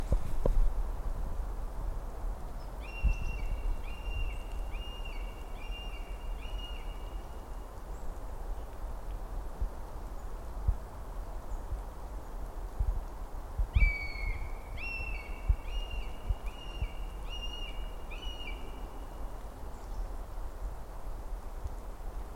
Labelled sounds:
Common Buzzard (Buteo buteo)
- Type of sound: flight call
- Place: Cairngorms National Park, Highland, Scotland, United Kingdom
- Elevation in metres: 220
- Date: 2014-08-30 14:00